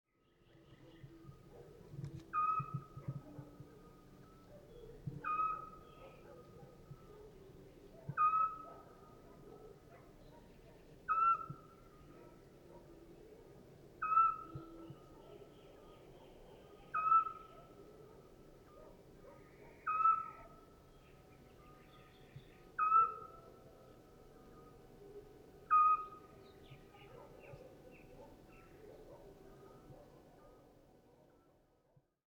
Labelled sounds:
Eurasian Scops Owl (Otus scops)
- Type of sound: song
- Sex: male
- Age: adult
- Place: Arrondissement de Montauban (near Saint-Antonin-Noble-Val), Tarn-et-Garonne, Occitanie, France
- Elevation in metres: 300
- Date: 2022-04-18 21:30
- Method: in the hand